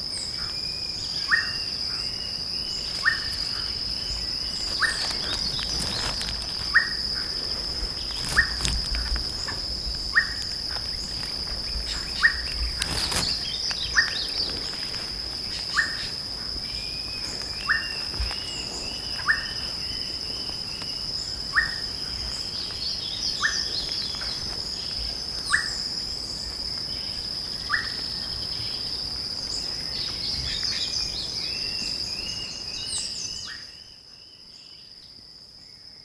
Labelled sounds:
Short-tailed Antthrush (Chamaeza campanisona)
- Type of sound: call